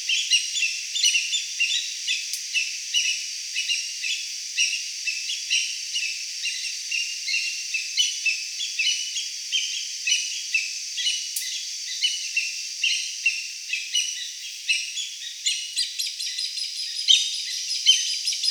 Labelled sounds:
Crowned Hornbill (Lophoceros alboterminatus)
- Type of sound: call